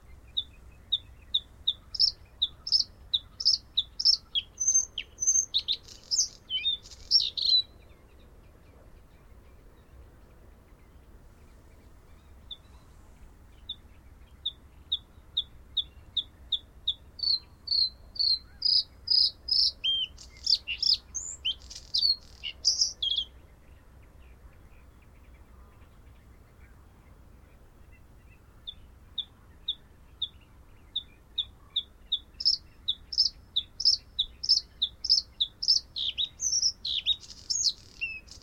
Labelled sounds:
Bluethroat (Luscinia svecica)
- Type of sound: song